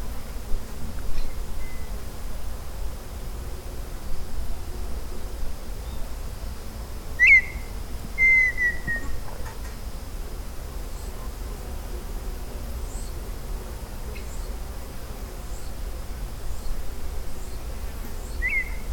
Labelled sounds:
Red-winged Tinamou (Rhynchotus rufescens)
- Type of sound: song